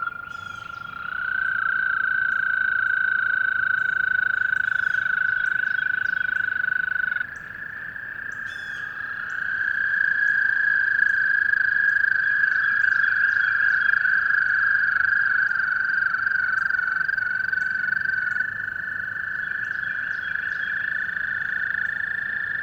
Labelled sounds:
American Toad (Anaxyrus americanus)
- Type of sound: advertisement call